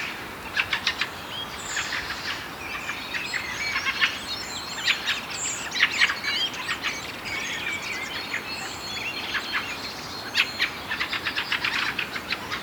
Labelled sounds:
Fieldfare (Turdus pilaris)